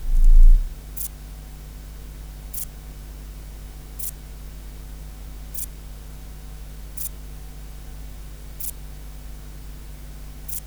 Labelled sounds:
Maquis Bush-cricket (Rhacocleis silvestrii)
- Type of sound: calling song